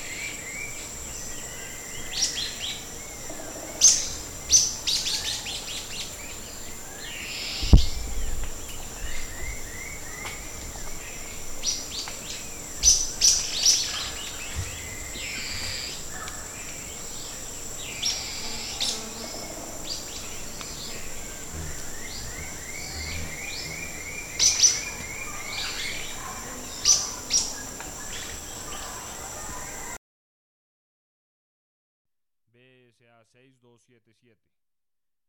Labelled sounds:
Common Scale-backed Antbird (Willisornis poecilinotus)